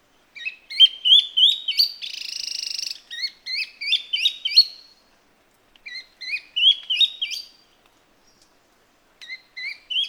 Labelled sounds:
Grey-throated Leaftosser (Sclerurus albigularis)